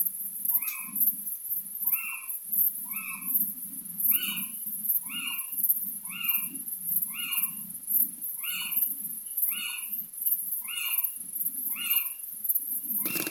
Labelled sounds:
Little Owl (Athene noctua)
- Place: FOREST(-LEZ-FRASNES) Rue Artimont (near Frasnes-lez-Anvaing), Hainaut, Wallonie, Belgium
- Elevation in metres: 40
- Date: 2021-09-06 23:30